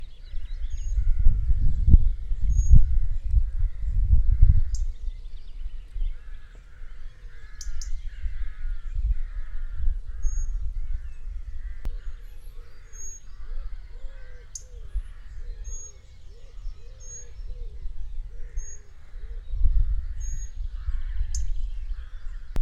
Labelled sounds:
European Robin (Erithacus rubecula)
- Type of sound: call, tsii call and tik call
- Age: adult
- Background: Rook (Corvus frugilegus)
- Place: Pléhédel, Côtes-d'Armor, Bretagne, France
- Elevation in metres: 80
- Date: 2020-05-05 16:30